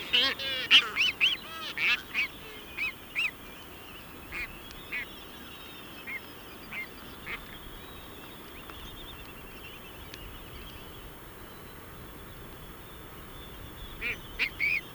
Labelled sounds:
Black-footed Albatross (Phoebastria nigripes)